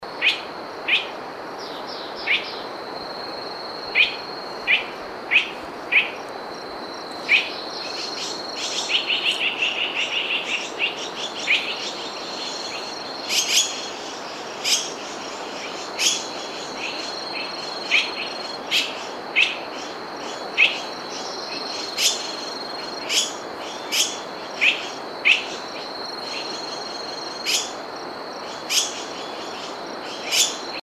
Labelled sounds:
White-throated Bulbul (Alophoixus flaveolus)
- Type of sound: call
- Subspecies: flaveolus
- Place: Tingtibi, Zhemgang, Bhutan
- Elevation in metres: 550
- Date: 2012-11-12 14:00
- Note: Several birds moving through the canopy of open forest near the river